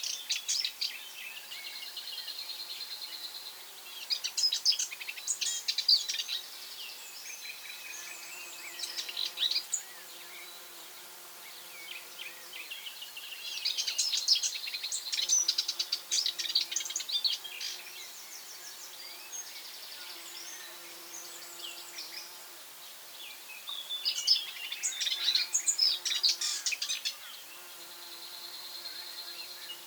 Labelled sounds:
Eastern Subalpine Warbler (Curruca cantillans)
- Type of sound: subsong